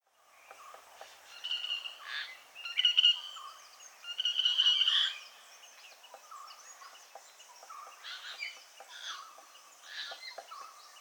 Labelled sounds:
Greater Flameback (Chrysocolaptes guttacristatus)
- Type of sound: call
- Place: Pooyamkutty, Ernakulam, Kerala, India
- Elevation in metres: 60
- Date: 2018-03-12 09:00